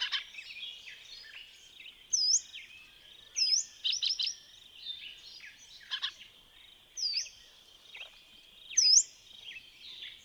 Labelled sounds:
Oaxaca Sparrow (Aimophila notosticta)
- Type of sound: dawn song